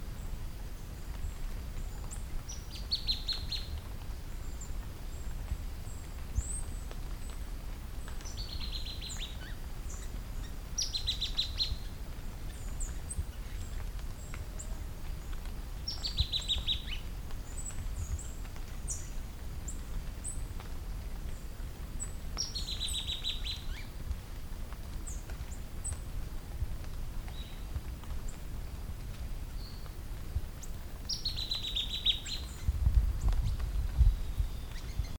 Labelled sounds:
Lesser Woodcreeper (Xiphorhynchus fuscus)
- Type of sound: song